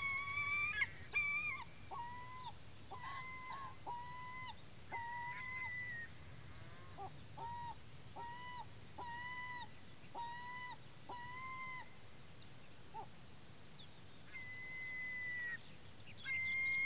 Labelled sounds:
European Herring Gull (Larus argentatus)
- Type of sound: flight call